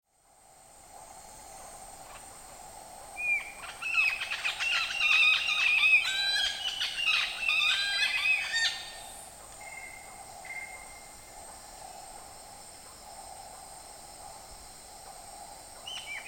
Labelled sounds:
Red-fan Parrot (Deroptyus accipitrinus)
- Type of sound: song
- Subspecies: accipitrinus
- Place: Reserve Naturelle de la Trinite, French Guiana
- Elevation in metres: 150
- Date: 2009-10-17
- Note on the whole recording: natural recording, at dawn